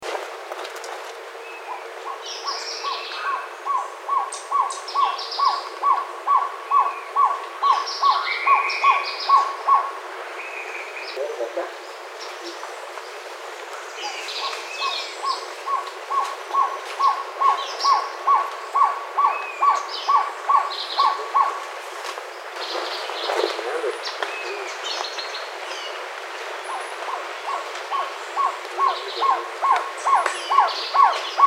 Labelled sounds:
Choco Trogon (Trogon comptus)
- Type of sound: song
- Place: Reserva Mangaloma, Pichincha, Ecuador
- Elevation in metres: 850
- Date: 2014-07-06 10:00